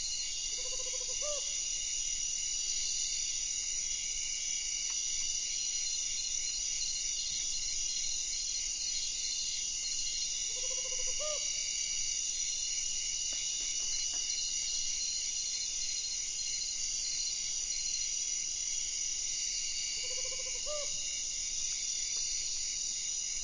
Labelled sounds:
Tropical Screech Owl (Megascops choliba)
- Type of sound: song